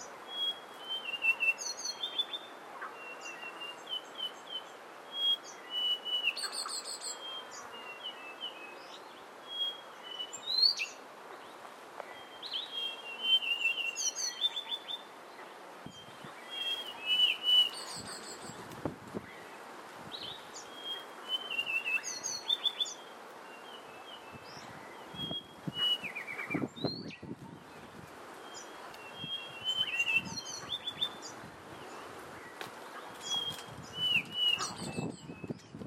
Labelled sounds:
Brown Scrub Robin (Cercotrichas signata)
- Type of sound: song